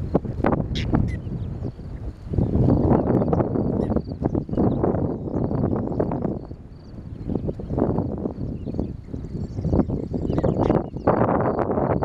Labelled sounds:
Whiskered Tern (Chlidonias hybrida)
- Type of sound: flight call